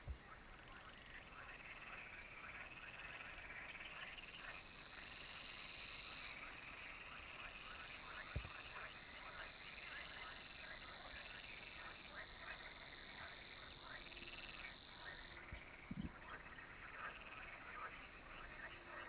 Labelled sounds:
Baillon's Crake (Zapornia pusilla)
- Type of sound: song